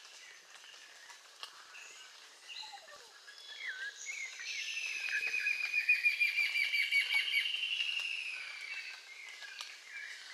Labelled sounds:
Straight-billed Woodcreeper (Dendroplex picus)